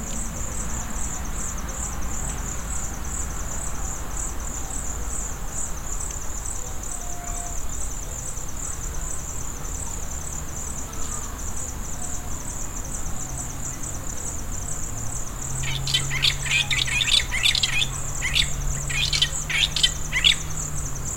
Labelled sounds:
Fork-tailed Drongo (Dicrurus adsimilis)
- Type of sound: alarm call